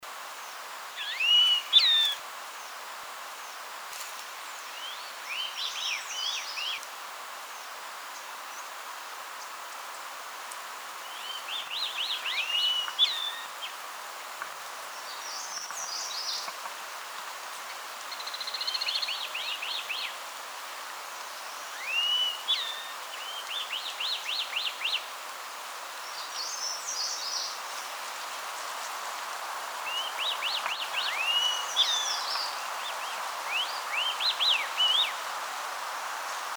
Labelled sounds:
Vietnamese Cutia (Cutia legalleni)
- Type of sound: call
- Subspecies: legalleni
- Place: Trail to Mt Bidoup peak, Dalat, Vietnam
- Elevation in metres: 1500
- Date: 2014-03-06 13:53